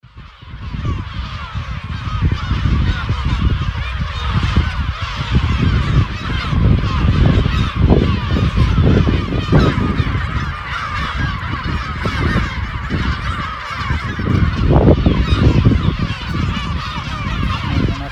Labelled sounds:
Caspian Gull (Larus cachinnans)
- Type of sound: alarm call, flight call
- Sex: female, male
- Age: adult
- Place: Bilosarais'ka Kosa, Manhushskyi raion, Donets'ka oblast, Ukraine
- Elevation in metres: 0
- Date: 2021-06-21 12:30